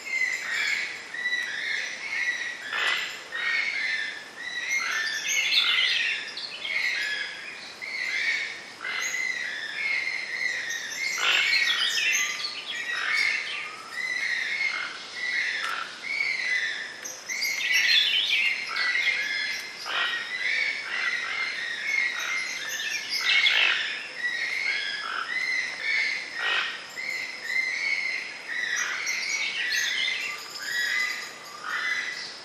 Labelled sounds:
Channel-billed Toucan (Ramphastos vitellinus)
- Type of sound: alarm call, song
- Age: adult
- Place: Taquaral de Goiás, Taquaral de Goiás, Goiás, Brazil
- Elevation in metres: 750
- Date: 2023-03-10 8:27
- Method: in the hand
- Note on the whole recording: Um bando de tucanos em um mobing sobre um casal de Murucututus (Pulsatrix perspicillata) com seu filhote